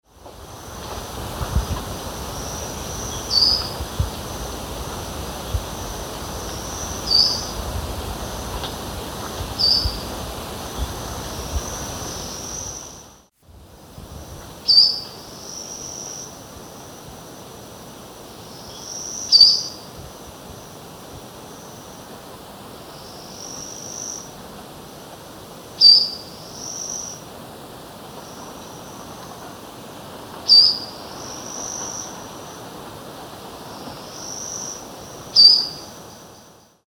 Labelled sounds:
Plain-brown Woodcreeper (Dendrocincla fuliginosa)
- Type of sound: call
- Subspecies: ridgwayi
- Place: Pichincha: ridge between Río Mindo and Río Nambillo, 3 km SE Mindo, Ecuador
- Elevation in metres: 1600
- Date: 1999-06-07